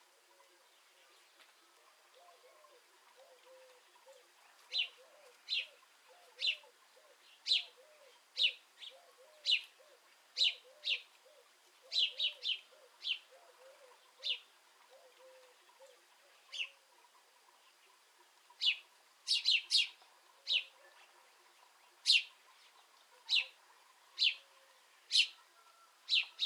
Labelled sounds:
House Sparrow (Passer domesticus)
- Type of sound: call, song
- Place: Achaia (near Taxiarches), Western Greece, Peloponnisos Dytiki Ellada ke Ionio, Greece
- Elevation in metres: 10
- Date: 2017-08-05 05:54